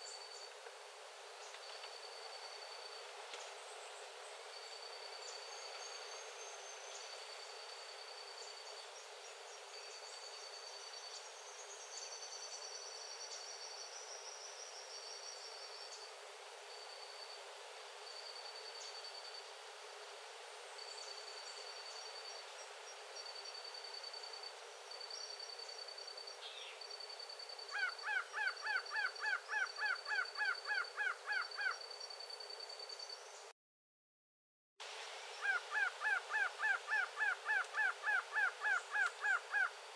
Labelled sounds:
Variable Antshrike (Thamnophilus caerulescens)
- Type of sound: song